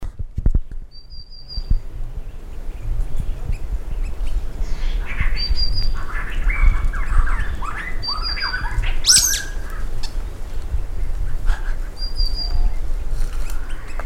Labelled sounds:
Sulphur-bellied Flycatcher (Myiodynastes luteiventris)
- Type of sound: call
- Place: OTS station, Palo Verde National Park, Guanacaste Costa Rica, Costa Rica
- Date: 2009-05-16 8:40